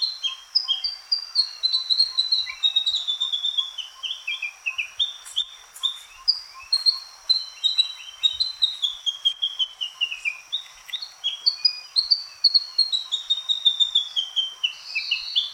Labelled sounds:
Olive Sunbird (Cyanomitra olivacea)
- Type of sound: song